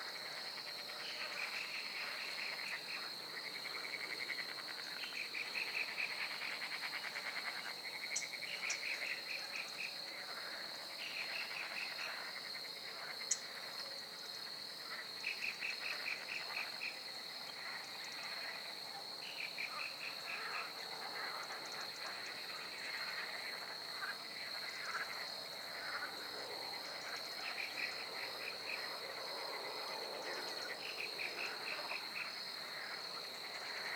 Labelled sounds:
White-throated Kingfisher (Halcyon smyrnensis)